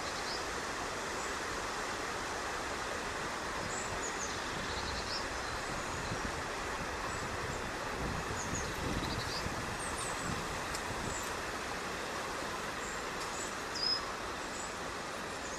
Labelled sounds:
Eurasian Blue Tit (Cyanistes caeruleus)